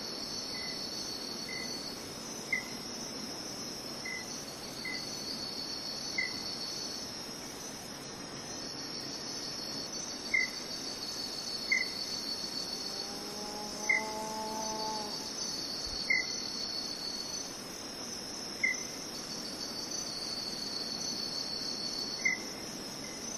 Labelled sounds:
Rufescent Tiger Heron (Tigrisoma lineatum)
- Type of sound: Dawn song